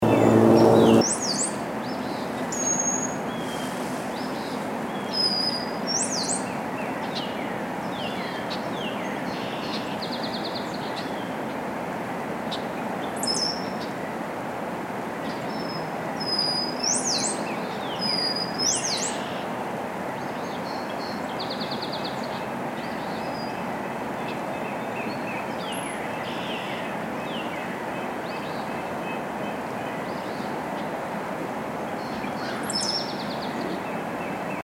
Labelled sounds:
Brown-headed Cowbird (Molothrus ater)
- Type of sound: song
- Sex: male
- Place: Dryden (near Ithaca), Tompkins County, New York, United States
- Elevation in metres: 320
- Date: 2021-04-07 08:30